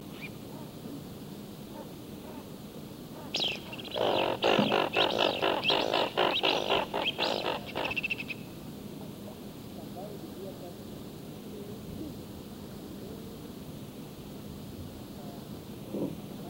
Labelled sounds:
Raja Shelduck (Radjah radjah)
- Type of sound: song
- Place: Waropen Atas, Papua, Indonesia
- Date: 2007-05-14 17:50